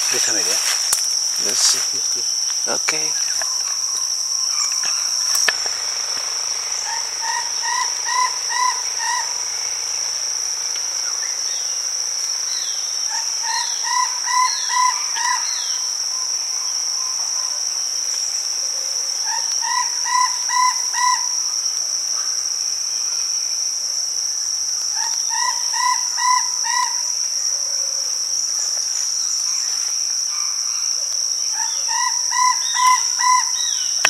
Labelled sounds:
Chestnut-backed Owlet (Glaucidium castanotum)
- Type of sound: song